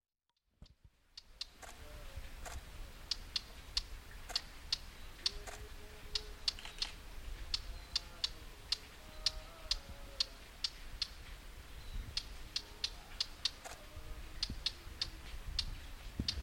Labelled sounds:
Thick-billed Warbler (Arundinax aedon)
- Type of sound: call
- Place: Simring Tea Garden, Darjeeling, West Bengal, India
- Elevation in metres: 850
- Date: 2020-01-13 07:00